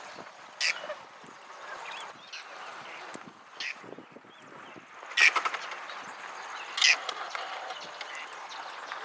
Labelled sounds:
Whiskered Tern (Chlidonias hybrida)
- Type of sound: call
- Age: adult
- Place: Ekurhuleni (near Nigel), East Rand, Gauteng, South Africa
- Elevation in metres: 1600
- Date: 2019-12-22 10:30
- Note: Four calls from Whiskered Terns in this sound clip. They were flying over a shallow reedbed where some were perched on mounds in the water. Recorded in mid summer